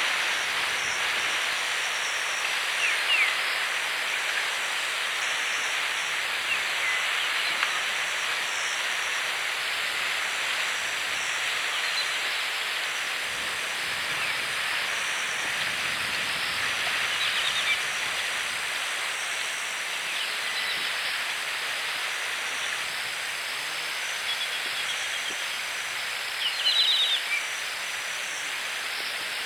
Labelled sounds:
Scarlet-headed Blackbird (Amblyramphus holosericeus)